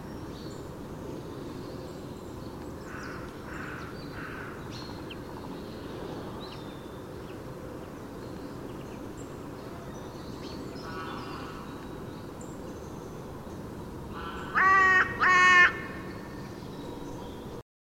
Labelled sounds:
Carrion Crow (Corvus corone)
- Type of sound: call